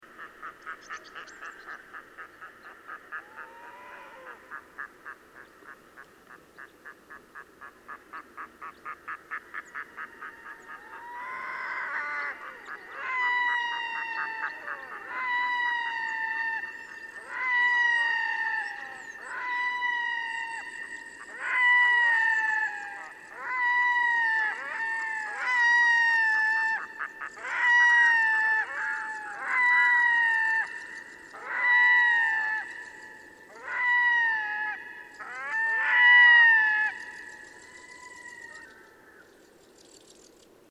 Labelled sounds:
Red-throated Loon (Gavia stellata)
- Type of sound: call, flight call
- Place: Knuthöjdmossen, Hällefors Närke, Sweden
- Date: 2010-07-19 05:00